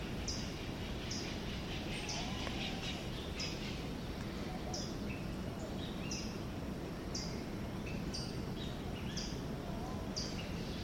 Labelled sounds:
Green Jay (Cyanocorax luxuosus)
- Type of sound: call
- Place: Reserva Merendon (Sector Viveros D'Angeli), San Pedro Sula, Cortés, Honduras
- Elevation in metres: 220
- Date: 2015-03-08 09:30